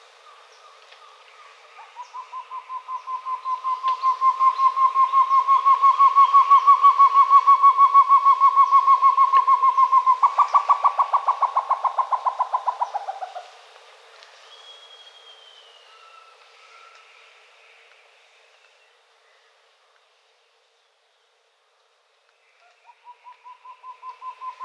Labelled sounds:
Short-tailed Antthrush (Chamaeza campanisona)
- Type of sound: song